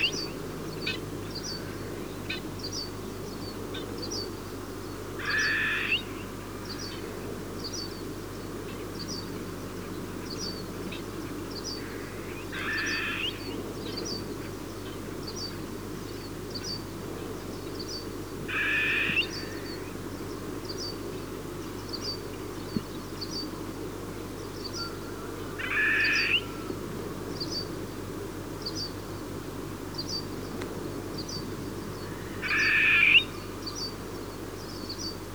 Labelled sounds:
Barbary Partridge (Alectoris barbara)
- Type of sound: song